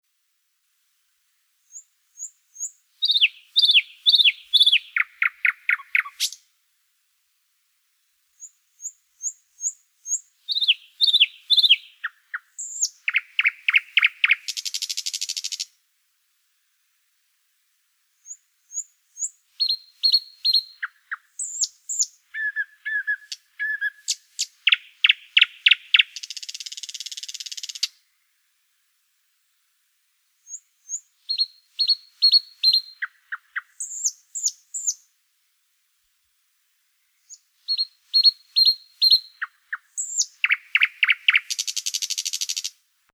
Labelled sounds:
Thrush Nightingale (Luscinia luscinia)
- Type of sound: song
- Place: Spankeren, Netherlands
- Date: 2009-05-23 01:00
- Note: Singing vagrant